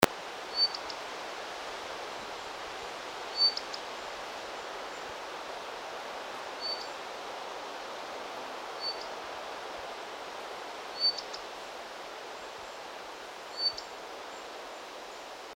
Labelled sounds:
Common Redstart (Phoenicurus phoenicurus)
- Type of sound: call
- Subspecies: samamisicus
- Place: Samtskhe-Javakheti, Georgia
- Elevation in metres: 1300
- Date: 2013-07-06 15:00
- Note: Call of male nearby nest. See British Birds February 2009 Vol 102 pages 51-108 about ID and also differences of calls between ssp phoenicurus and samamisicus. Call resembles call of Siberian or Mountain Chiffchaff